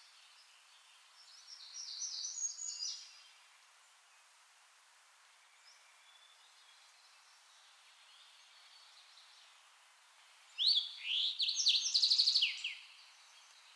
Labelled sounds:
Thick-billed Fox Sparrow (Passerella megarhyncha)
- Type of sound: song